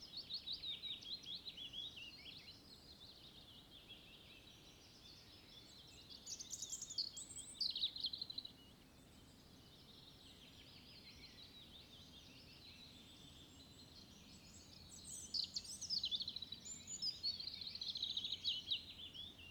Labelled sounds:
European Robin (Erithacus rubecula)
- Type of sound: song